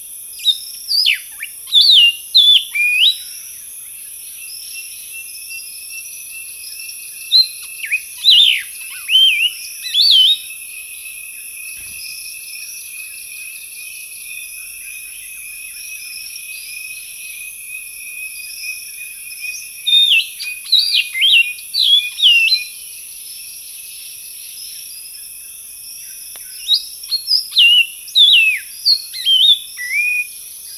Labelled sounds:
Spot-throat (Modulatrix stictigula)
- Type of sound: song
- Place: Kisinga Rugaro Forest Reserve (aka - Kisinga Lugano), Tanzania
- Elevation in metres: 2160
- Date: 1992-02-08 06:13
- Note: Same individual as previous recording